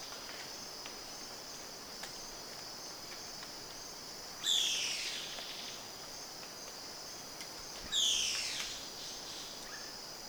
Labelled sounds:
Black-spotted Bare-eye (Phlegopsis nigromaculata)
- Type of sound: alarm call